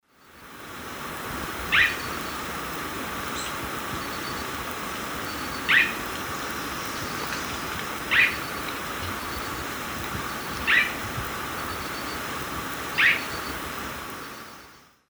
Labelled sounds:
Blue-rumped Manakin (Lepidothrix isidorei)
- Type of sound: song
- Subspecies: isidorei
- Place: Napo: km 11.6 Narupa-Loreto road, Ecuador
- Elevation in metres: 1300
- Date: 1999-06-08